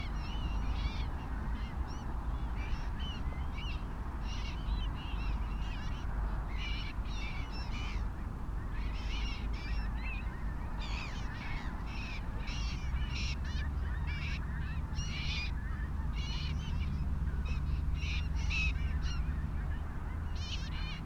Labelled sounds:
Pink-footed Goose (Anser brachyrhynchus)
- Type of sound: call, flight call
- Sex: female, male, uncertain
- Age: adult
- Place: Budle Bay, Northumberland, England, United Kingdom
- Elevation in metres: 0
- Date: 2019-11-02 16:16
- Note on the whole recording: Pink-footed geese calls ... not filtered ... SASS ... background noise ... incoming skein with whiffling ... recorded at the sametime as XC506109 but some 25 metres forward of the parabolic recording